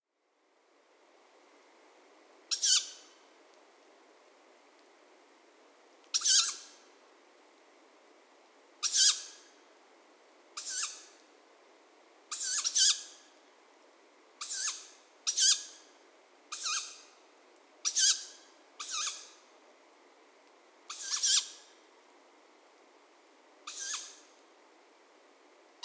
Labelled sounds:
Tawny Owl (Strix aluco)
- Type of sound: begging call
- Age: juvenile
- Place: Gmina Wyry (near Wyry), Powiat mikołowski, śląskie, Poland
- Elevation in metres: 260
- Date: 2020-05-26 22:25
- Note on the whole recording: Mixed forest, probably 3 juveniles, high pass filter 300 Hz 48 dB, ZOOM H1n